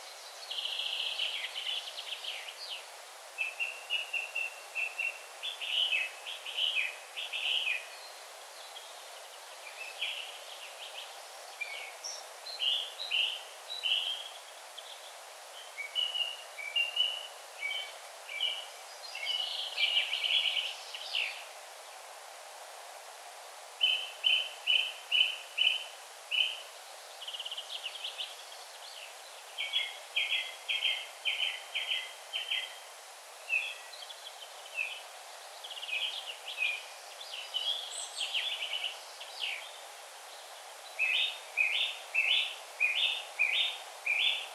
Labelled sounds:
Song Thrush (Turdus philomelos)
- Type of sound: song